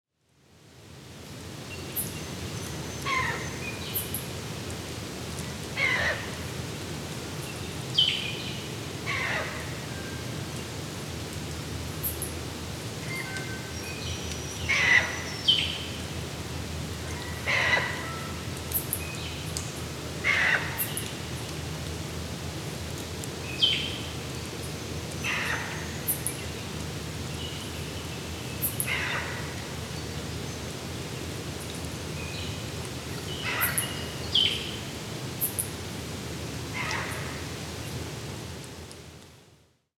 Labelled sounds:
Brown Falcon (Falco berigora)
- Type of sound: call
- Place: Ida Bay, Huon Valley Council, Tasmania, Australia
- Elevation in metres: 40
- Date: 2020-11-18 19:00